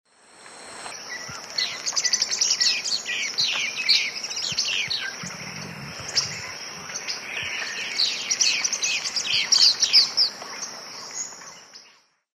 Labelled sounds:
Three-striped Flycatcher (Conopias trivirgatus)
- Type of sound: call
- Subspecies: berlepschi
- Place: Pando: N of Filadelfia, 1 km S of Río Tahuamanu, Bolivia
- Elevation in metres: 250
- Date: 2001-07-08 11:00